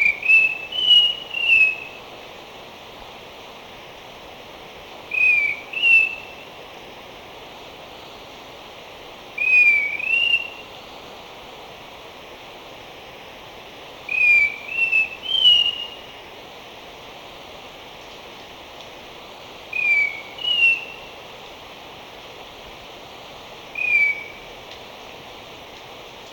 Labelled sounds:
Long-billed Thrush (Zoothera monticola)
- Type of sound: song